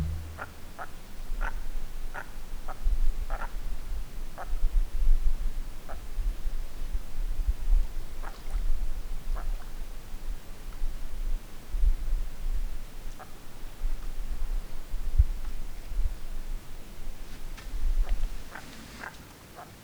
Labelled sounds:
Red-breasted Merganser (Mergus serrator)
- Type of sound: call
- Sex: female
- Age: adult
- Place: Lac Simon (baie Dorée), Duhamel, Québec, Canada
- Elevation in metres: 200
- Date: 2021-07-28 08:51
- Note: Large lake in a boreal mixed forest environment (Fir, Birch, etc.) Sunny, calm. Group of four females swimming calmly near shore. One of the females doing most of the vocalisations (Grunts)